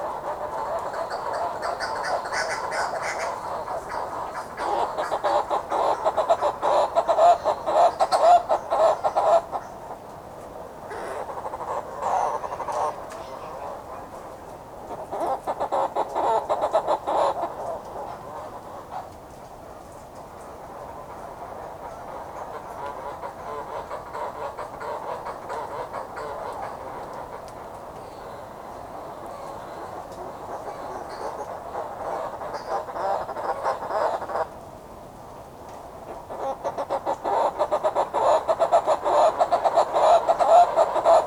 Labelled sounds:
Broad-billed Prion (Pachyptila vittata)